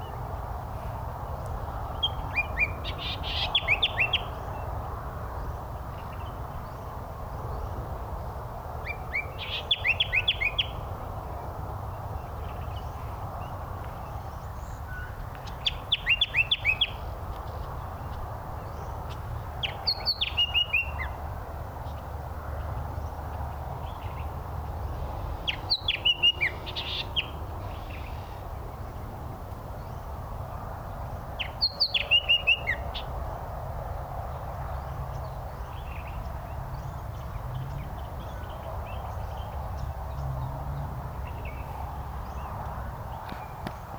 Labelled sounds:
Chestnut-vented Warbler (Curruca subcoerulea)
- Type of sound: song